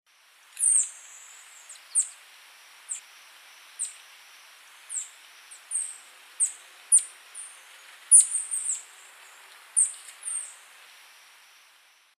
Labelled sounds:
Golden Tanager (Tangara arthus)
- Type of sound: alarm call
- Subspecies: goodsoni
- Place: Pichincha: Tandayapa ridge 3 km SSW Tandayapa, Ecuador
- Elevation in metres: 2000
- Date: 1995-03-01